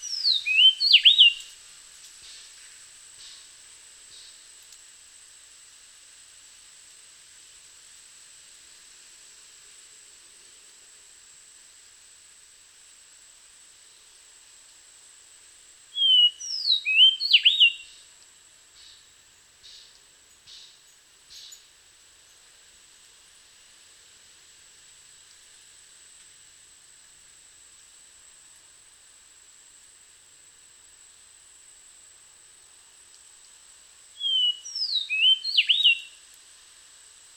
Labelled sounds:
Spot-breasted Wren (Pheugopedius maculipectus)
- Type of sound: song